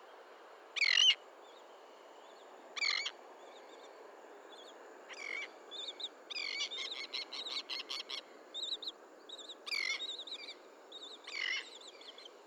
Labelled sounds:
Royal Tern (Thalasseus maximus)